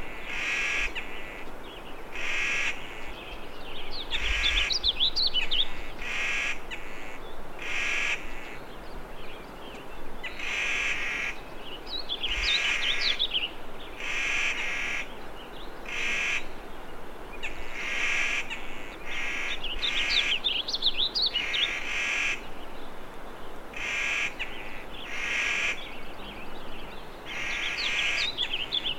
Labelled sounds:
Clark's Nutcracker (Nucifraga columbiana)
- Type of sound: call